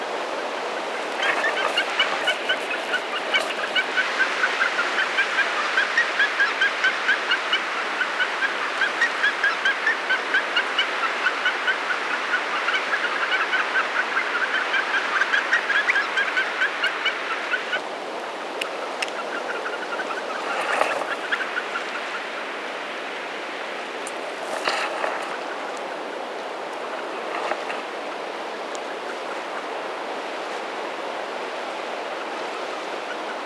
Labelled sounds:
Harlequin Duck (Histrionicus histrionicus)
- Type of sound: call, song
- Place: Northeastern Region, Iceland
- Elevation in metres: 260
- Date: 2018-07-28 18:00